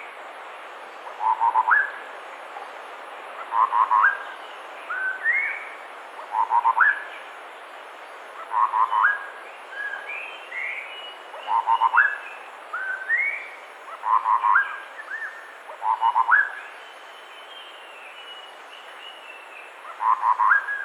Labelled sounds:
White-browed Scimitar Babbler (Pomatorhinus schisticeps)